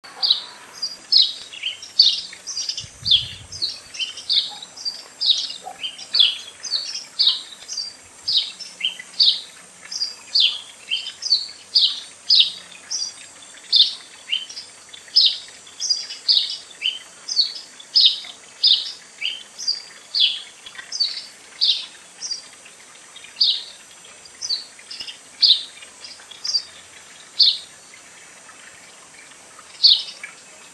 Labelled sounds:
House Sparrow (Passer domesticus)
- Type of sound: song
- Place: Santa Rita do Novo Destino, Goiás, Chácara Jayrson, Brazil
- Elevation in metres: 500
- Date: 2018-11-17 13:20